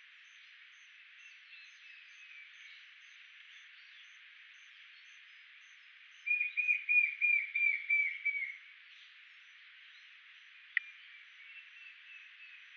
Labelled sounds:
White-shouldered Fire-eye (Pyriglena leucoptera)
- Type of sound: song